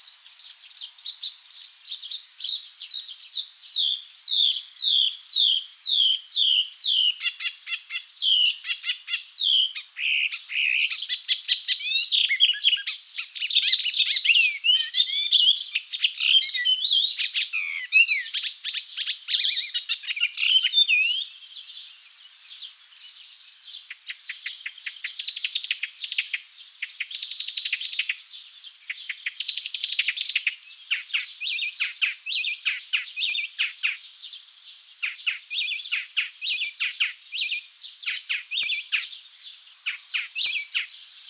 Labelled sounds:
Icterine Warbler (Hippolais icterina)
- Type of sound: imitation, song
- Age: adult
- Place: Hofstetten/Hagenheim, Garten W., Landsberg am Lech, Oberbayern, Bayern, Germany
- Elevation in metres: 650
- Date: 2022-05-26 05:57
- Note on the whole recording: a long song period of more than ten minutes, garden at the edge of the village. Lateron in June he was only to hear in an old water-rich plot between horse pastures Imitations: Barn Swallow, Common Blackbird, Common Quail, Western Jackdaw, Sand Martin, Fieldfare, Eurasian Blackcap